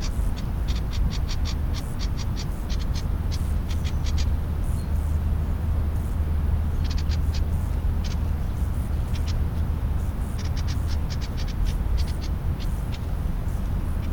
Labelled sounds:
Eurasian Reed Warbler (Acrocephalus scirpaceus)